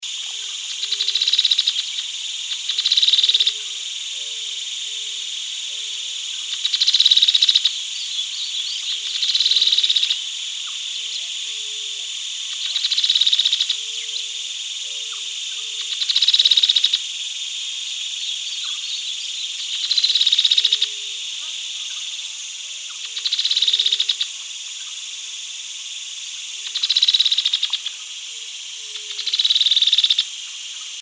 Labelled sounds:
Crested Hornero (Furnarius cristatus)
- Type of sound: call
- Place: 18km northeast of JV Gonzales, Salta, Argentina
- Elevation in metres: 380
- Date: 2006-12-11 08:42